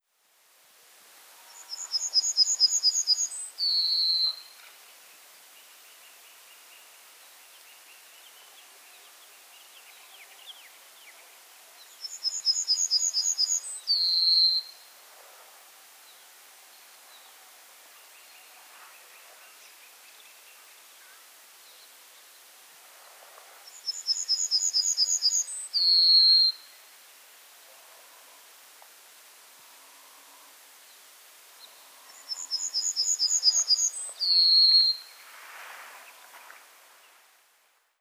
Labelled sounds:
Pine Bunting (Emberiza leucocephalos)
- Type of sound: song
- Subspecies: leucocephalos
- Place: Mongonmorit, Tov, Mongolia
- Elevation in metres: 2000
- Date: 2013-05-09 09:00